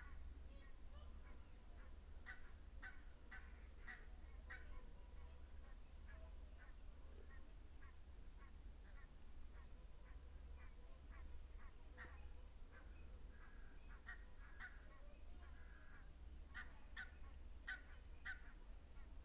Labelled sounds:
Barnacle Goose (Branta leucopsis)